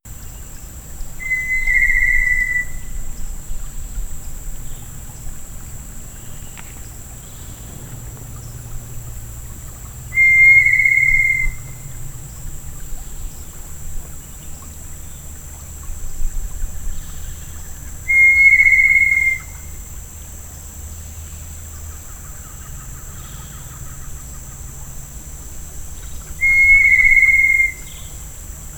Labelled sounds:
Little Tinamou (Crypturellus soui)
- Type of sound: song
- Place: Rio Torti, Torti, Panama
- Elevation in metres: 100
- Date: 2018-04-24 15:53
- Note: Singing out of view from the tall grass and shrubs alongside the river, as I stood in the river